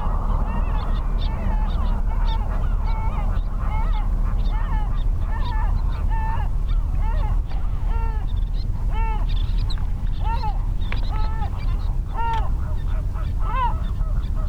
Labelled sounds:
Yellow-legged Gull (Larus michahellis)
- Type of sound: flight call
- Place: Mas d'Agon, Camargue, France
- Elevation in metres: 0
- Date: 2023-07-20 09:00